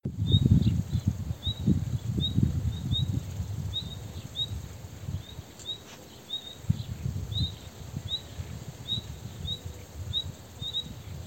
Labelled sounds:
Common Chaffinch (Fringilla coelebs)
- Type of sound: call
- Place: Cuenca Alta del Manzanares (near Soto del Real), Madrid, Comunidad de Madrid, Spain
- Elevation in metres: 1100
- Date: 2020-06-10 13:59